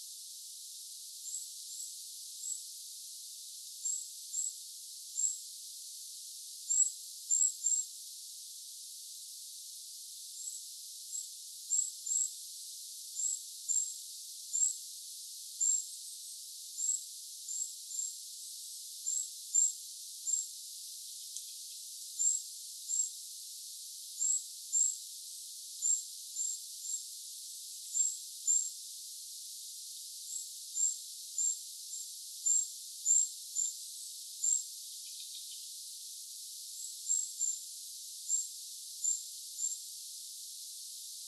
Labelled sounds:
Goldcrest (Regulus regulus)
- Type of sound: call